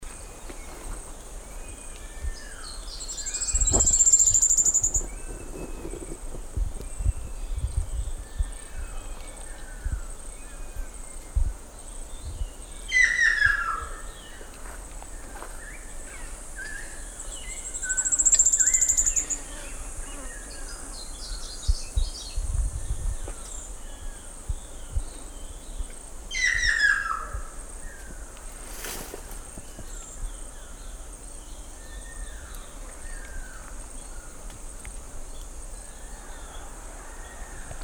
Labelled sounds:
Appert's Tetraka (Xanthomixis apperti)
- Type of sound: song
- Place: Zombitse NP, Toliara Prov., Madagascar
- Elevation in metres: 780
- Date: 2007-11-23 10:50